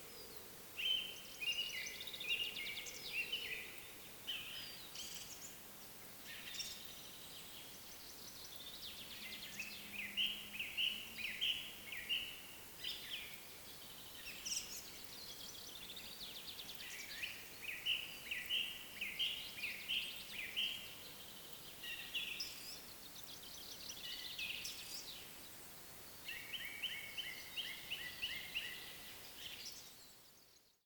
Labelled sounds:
Song Thrush (Turdus philomelos)
- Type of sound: song